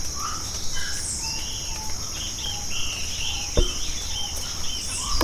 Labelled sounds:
Yellow-bellied Elaenia (Elaenia flavogaster)
- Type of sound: song
- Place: Guaduas, Cundinamarca, Colombia
- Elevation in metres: 850
- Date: 2017-02-12 09:30
- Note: A male seen and heard on forest edge of secondary vegetation at canopy . Recording distance was 10 meters